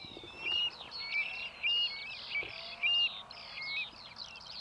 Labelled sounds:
Eurasian Stone-curlew (Burhinus oedicnemus)
- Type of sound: call, flight call
- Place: Réserve Naturelle des Coussouls de Crau, Saint Martin de Crau, Provence, France
- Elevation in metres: 20
- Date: 2023-04-29 08:00